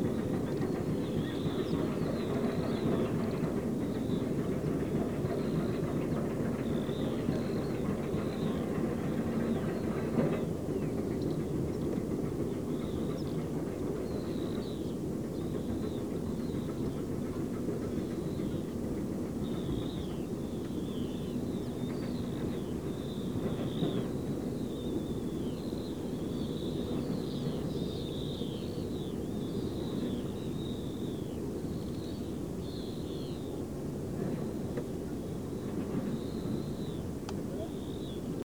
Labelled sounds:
Forbes-Watson's Swift (Apus berliozi)